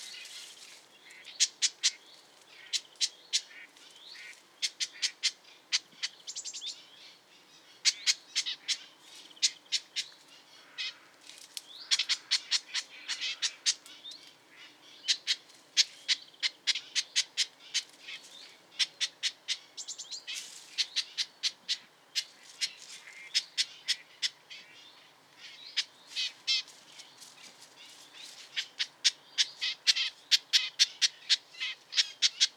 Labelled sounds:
Eurasian Reed Warbler (Acrocephalus scirpaceus)